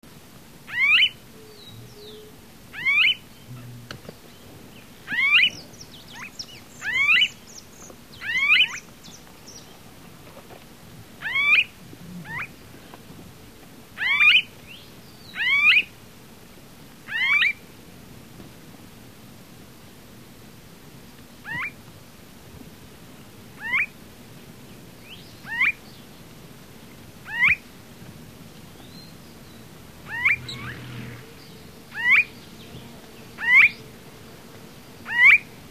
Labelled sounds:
Rufous-capped Antshrike (Thamnophilus ruficapillus)
- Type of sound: call
- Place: Chuquisaca: Cerro Palmarcito, Bolivia
- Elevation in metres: 2300
- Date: 1995-03-14